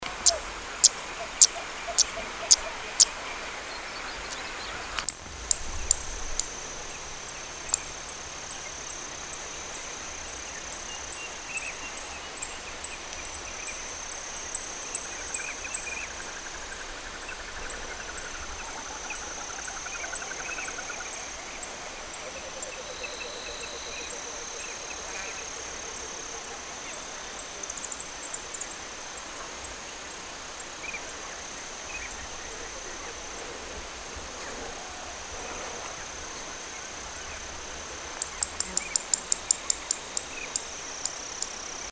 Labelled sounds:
Madagascar Cisticola (Cisticola cherina)
- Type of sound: song
- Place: Isalo National Park, Isalo, Madagascar
- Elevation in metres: 800
- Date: 2013-11-09 07:00